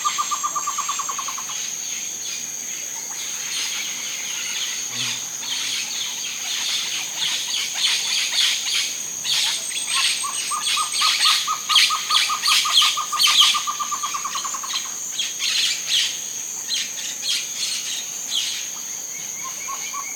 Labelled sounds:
Great Antshrike (Taraba major)
- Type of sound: song